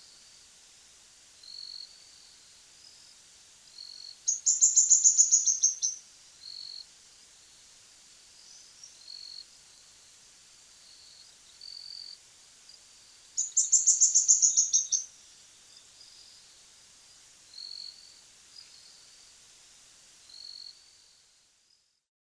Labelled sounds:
Streaked Xenops (Xenops rutilans)
- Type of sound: Song